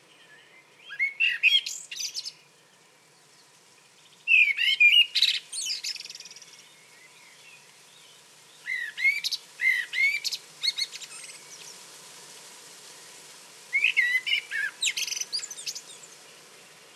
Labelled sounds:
Common Blackbird (Turdus merula)
- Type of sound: song